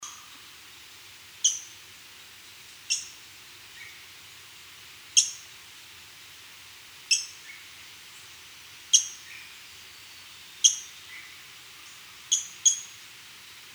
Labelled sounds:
Mottle-cheeked Tyrannulet (Phylloscartes ventralis)
- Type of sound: call
- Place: Estrada da Graciosa, Paraná state, Brazil
- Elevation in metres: 850
- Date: 2002-07-03 08:46